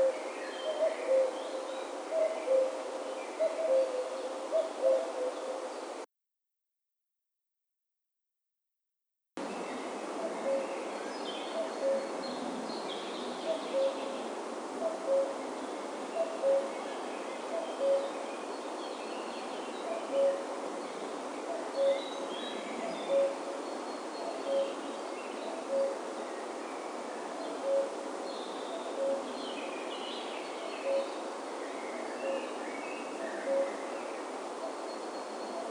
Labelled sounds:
Common Cuckoo (Cuculus canorus)
- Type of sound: song